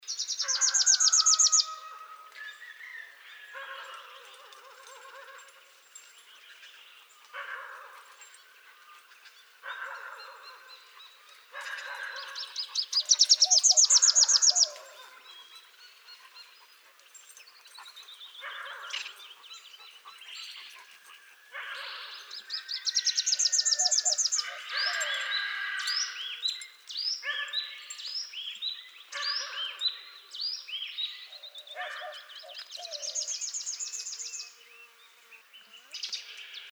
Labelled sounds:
Rufous-capped Warbler (Basileuterus rufifrons)
- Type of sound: song
- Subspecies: caudatus
- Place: Arroyo La Aduana, Álamos, Sonora, Mexico
- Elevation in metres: 500
- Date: 2016-03-20 07:46
- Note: first song probably a fragment